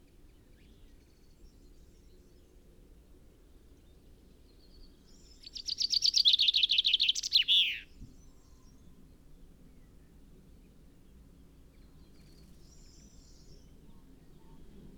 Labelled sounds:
Common Chaffinch (Fringilla coelebs)
- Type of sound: song